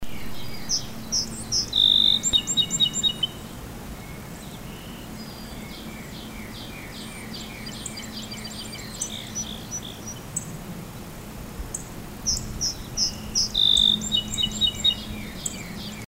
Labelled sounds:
Song Sparrow (Melospiza melodia)
- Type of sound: song
- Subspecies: melodia
- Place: Knoxville, Tennessee, United States
- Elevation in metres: 150
- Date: 2011-02-09